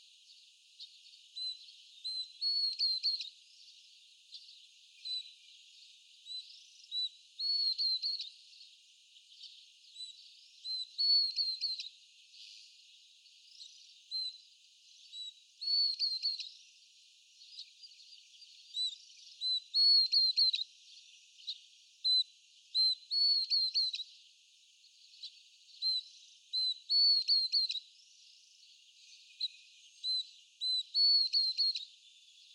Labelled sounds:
Northern Beardless Tyrannulet (Camptostoma imberbe)
- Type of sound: song